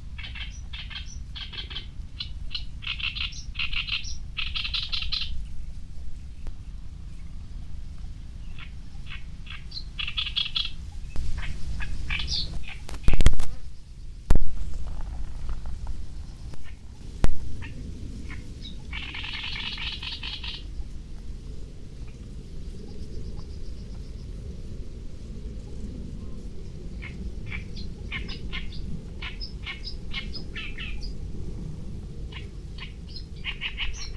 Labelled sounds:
Oriental Reed Warbler (Acrocephalus orientalis)
- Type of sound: song